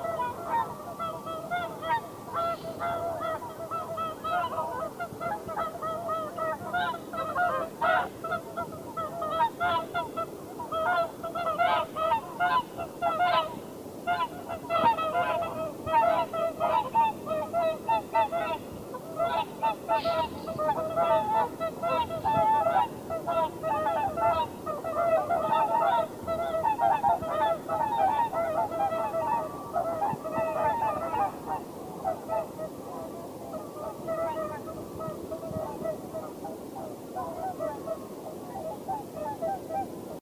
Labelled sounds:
Tundra Swan (Cygnus columbianus)
- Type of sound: call